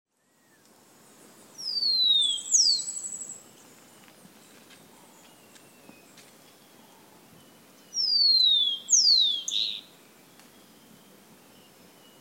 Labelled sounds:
Rufous-collared Sparrow (Zonotrichia capensis)
- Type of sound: song
- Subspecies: costaricensis
- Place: Maldonado, Carchi, Ecuador
- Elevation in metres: 1900
- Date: 2014-08-22 08:00